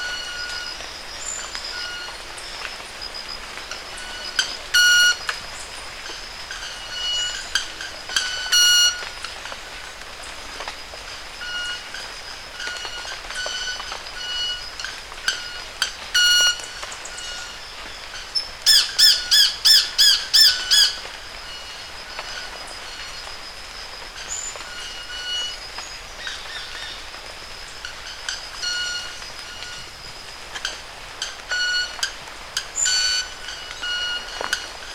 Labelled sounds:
Club-winged Manakin (Machaeropterus deliciosus)